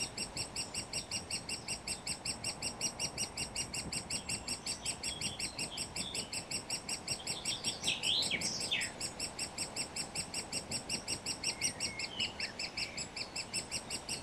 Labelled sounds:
Great Spotted Woodpecker (Dendrocopos major)